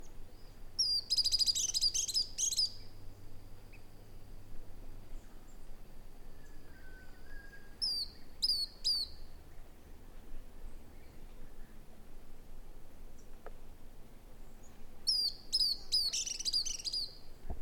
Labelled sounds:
Lemon-browed Flycatcher (Conopias cinchoneti)
- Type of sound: song
- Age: adult
- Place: Cabañas San Isidro, Cosanga, Quijos, Napo, Ecuador
- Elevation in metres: 2100
- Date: 2022-07-16 10:30